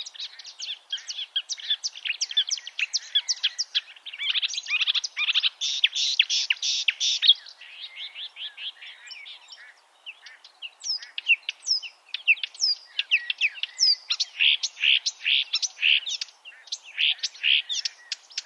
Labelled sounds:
Marsh Warbler (Acrocephalus palustris)
- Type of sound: song